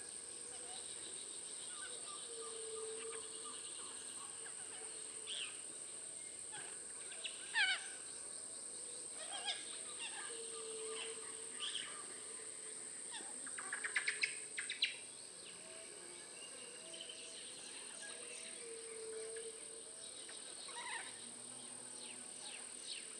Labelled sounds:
White-fronted Amazon (Amazona albifrons)
- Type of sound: call